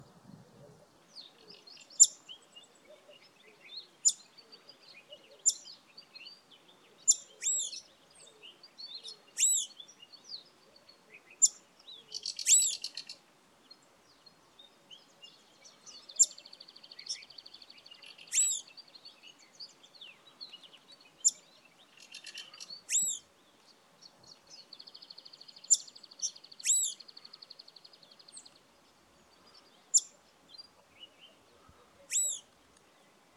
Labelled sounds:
Yemen Thrush (Turdus menachensis)
- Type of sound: alarm call, call
- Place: Abha, Aseer Province, Saudi Arabia
- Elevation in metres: 2500
- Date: 2019-04-13 13:00
- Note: Bird seen feeding and calling; a second bird giving an alarm call in the background; noise reduction in Audacity